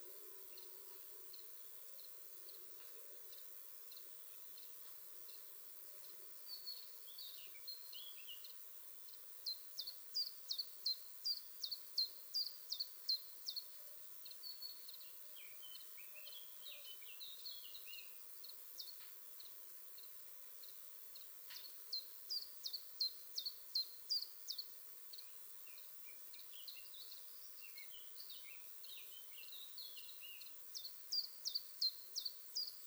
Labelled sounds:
Common Chiffchaff (Phylloscopus collybita)